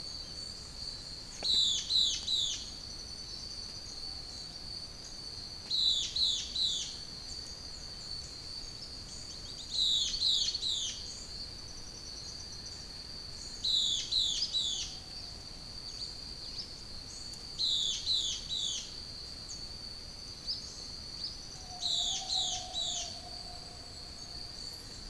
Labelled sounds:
Euler's Flycatcher (Lathrotriccus euleri)
- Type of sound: song